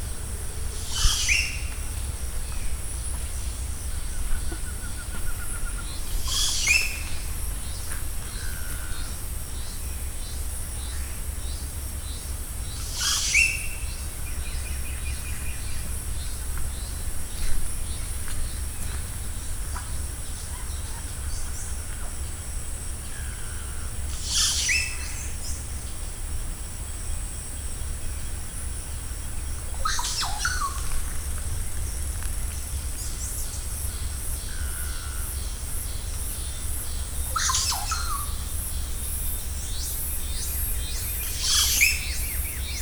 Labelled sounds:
Yellow-rumped Cacique (Cacicus cela)
- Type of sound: song